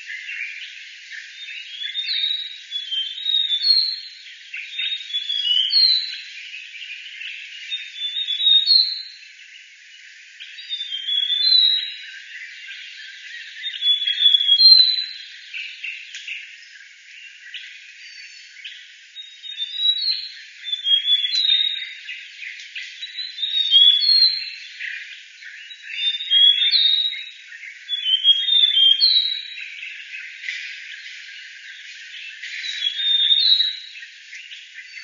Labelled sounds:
Bocage's Akalat (Sheppardia bocagei)
- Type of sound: song